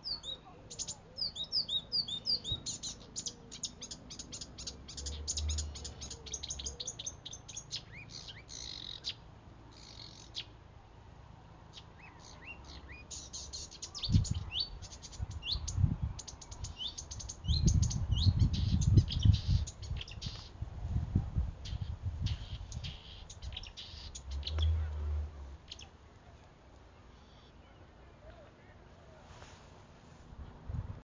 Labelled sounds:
Marsh Warbler (Acrocephalus palustris)